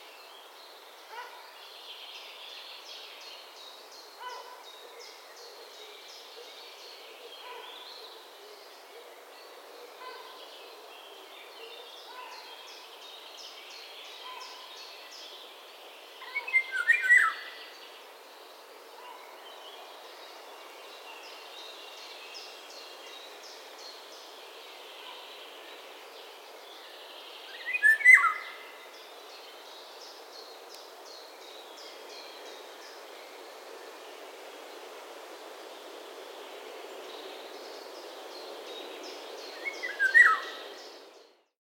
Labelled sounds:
Eurasian Golden Oriole (Oriolus oriolus)
- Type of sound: song